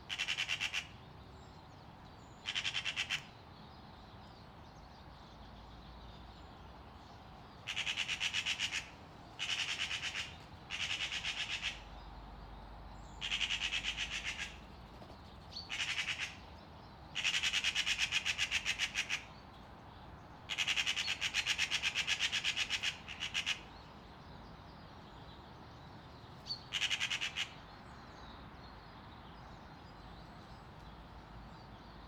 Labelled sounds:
Eurasian Magpie (Pica pica)